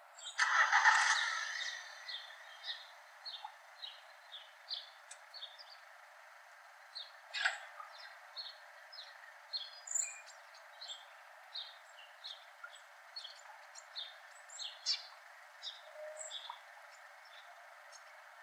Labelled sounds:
Common Blackbird (Turdus merula)
- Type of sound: call